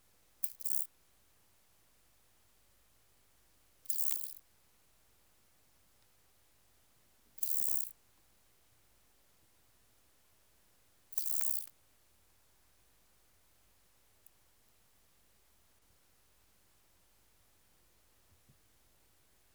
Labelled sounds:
Lesser Marsh Grasshopper (Chorthippus albomarginatus)
- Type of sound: calling song
- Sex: male
- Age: adult
- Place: Amsterdam, Geuzenveld, Netherlands
- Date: 1993-07-29
- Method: studio recording
- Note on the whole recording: mic-att,h.pass, 1m+1v, roep, zitfl. v, geen kont., 28°C, setting:3,5